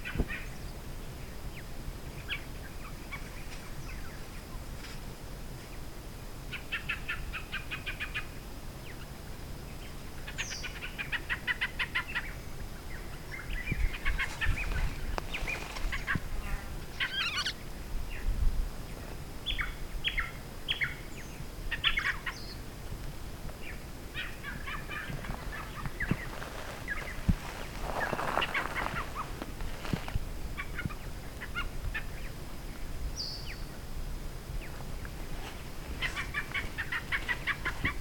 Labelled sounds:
Samoan Triller (Lalage sharpei)
- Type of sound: call